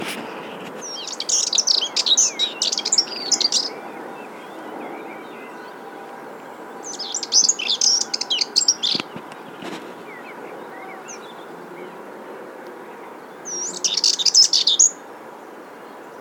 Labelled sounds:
Moltoni's Warbler (Curruca subalpina)
- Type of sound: song
- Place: Genoa, Metropolitan City of Genoa, Liguria, Italy
- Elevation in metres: 220
- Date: 2023-06-03 07:30